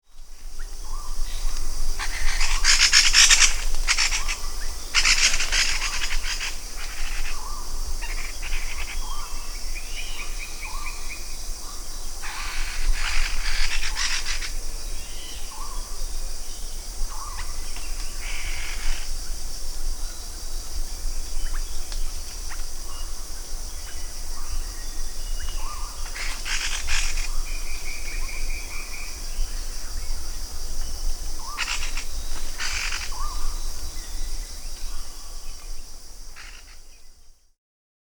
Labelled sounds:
Coral-billed Scimitar Babbler (Pomatorhinus ferruginosus)
- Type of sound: call
- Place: Komtum province, Vietnam
- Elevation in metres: 1200